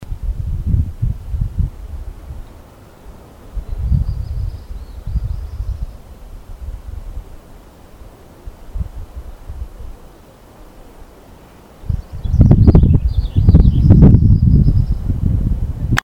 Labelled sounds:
Rusty-fronted Canastero (Asthenes ottonis)
- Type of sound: song
- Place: Laguna Huacarapay Area, Lucre, Peru
- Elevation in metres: 2400
- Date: 2011-11-09 08:00